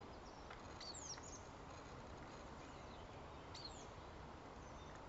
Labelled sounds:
European Crested Tit (Lophophanes cristatus)
- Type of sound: call, call of independent juvenile
- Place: Zvenigovsky District, Mari El Republic, Russian Federation
- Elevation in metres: 60
- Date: 2013-08-13 08:30